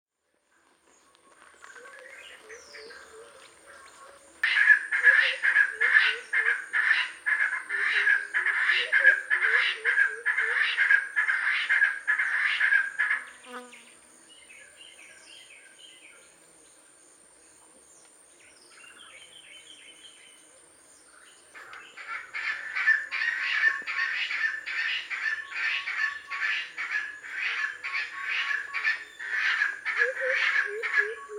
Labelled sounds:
Ahanta Spurfowl (Pternistis ahantensis)
- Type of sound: song
- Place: Kakum NP, Ghana
- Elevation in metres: 140
- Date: 2017-11-05 09:22